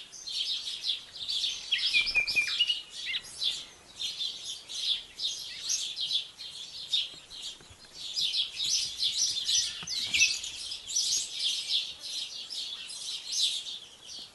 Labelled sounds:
House Sparrow (Passer domesticus)